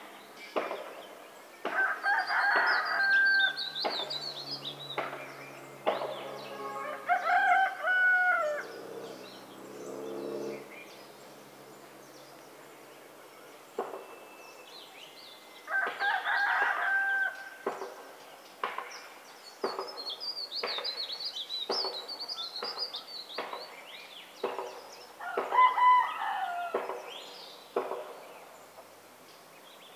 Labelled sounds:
Verditer Flycatcher (Eumyias thalassinus)
- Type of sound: song
- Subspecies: thalassinus
- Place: Floral Breeze hotel, Kanpetlet, Myanmar
- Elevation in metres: 1850
- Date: 2020-03-08 06:47
- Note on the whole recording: The same bird in XC696528. Unattended recorder on hotel balcony